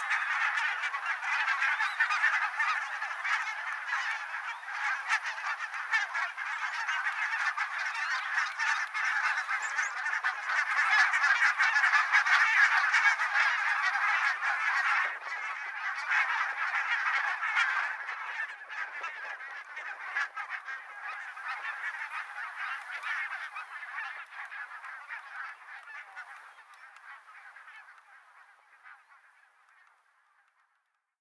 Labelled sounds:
Barnacle Goose (Branta leucopsis)
- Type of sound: call